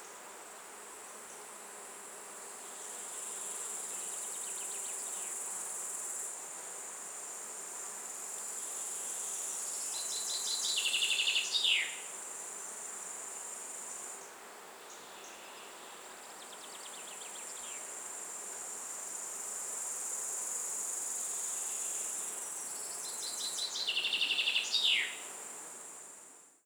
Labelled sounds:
Common Chaffinch (Fringilla coelebs)
- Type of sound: song